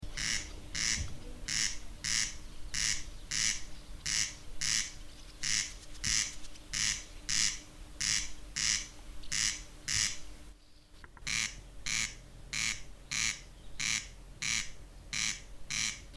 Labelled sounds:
Corn Crake (Crex crex)
- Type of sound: song
- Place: Ås kyrka, Kalmar County, Sweden
- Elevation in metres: 10
- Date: 2013-05-24 08:00